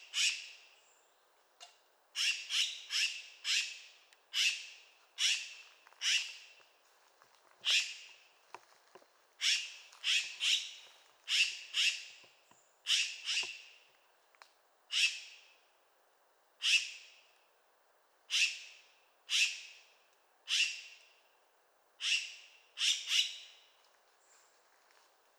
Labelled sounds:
Unicolored Jay (Aphelocoma unicolor)
- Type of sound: alarm call